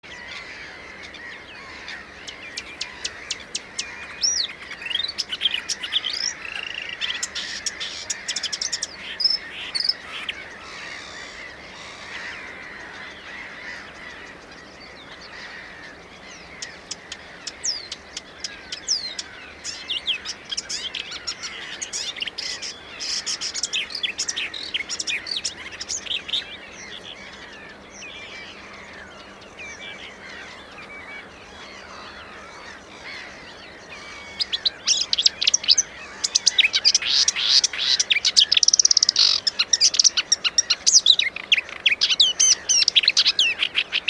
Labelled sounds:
Marsh Warbler (Acrocephalus palustris)
- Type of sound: song
- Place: Novocheboksarsk, gorod Novocheboksarsk, Chuvash Republic, Russian Federation
- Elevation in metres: 60
- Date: 2016-05-28 07:30